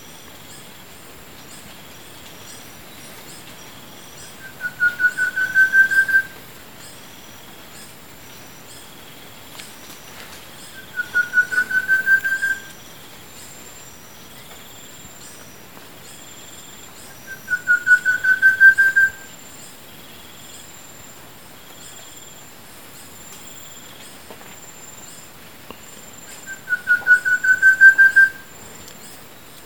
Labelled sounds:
Thicket Antpitta (Hylopezus dives)
- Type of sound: song